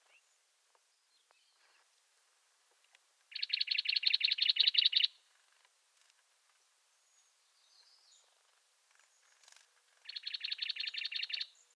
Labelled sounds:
Juniper Titmouse (Baeolophus ridgwayi)